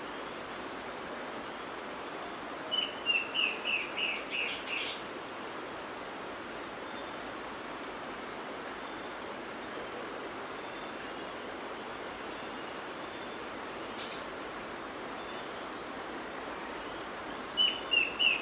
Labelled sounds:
Peruvian Warbling Antbird (Hypocnemis peruviana)
- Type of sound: song